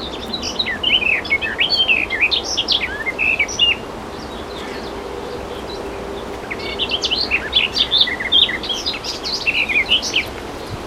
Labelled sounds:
Garden Warbler (Sylvia borin)
- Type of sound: song